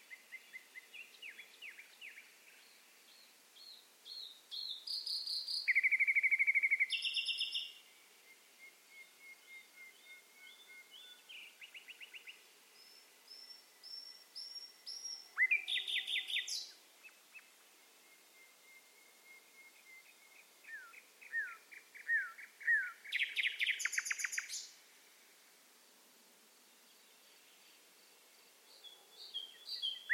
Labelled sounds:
Common Nightingale (Luscinia megarhynchos)
- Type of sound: song